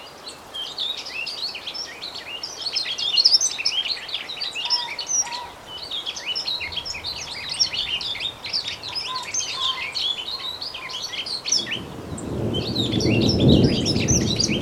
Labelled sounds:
Rustic Bunting (Emberiza rustica)
- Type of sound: song